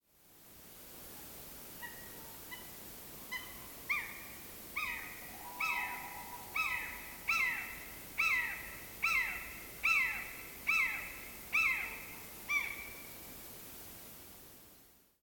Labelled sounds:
Common Buzzard (Buteo buteo)
- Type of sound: call
- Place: Nousiainen, Southwest Finland, Finland
- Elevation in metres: 60
- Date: 2020-03-23 03:58